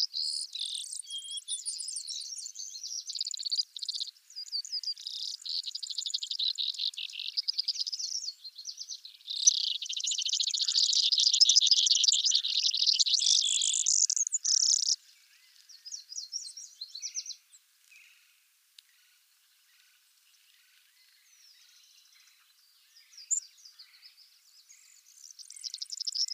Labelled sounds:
Brewer's Sparrow (Spizella breweri)